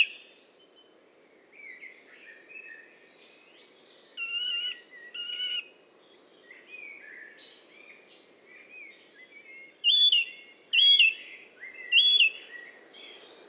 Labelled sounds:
Song Thrush (Turdus philomelos)
- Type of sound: song